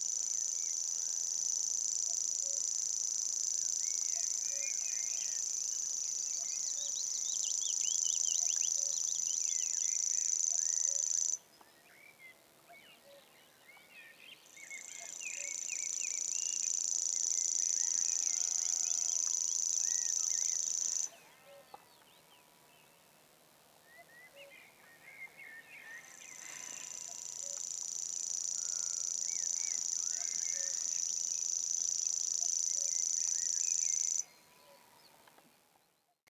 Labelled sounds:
Common Grasshopper Warbler (Locustella naevia)
- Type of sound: song